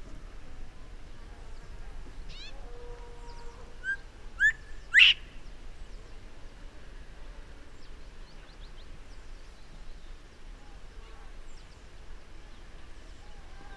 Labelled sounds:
Northern Bobwhite (Colinus virginianus)
- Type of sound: song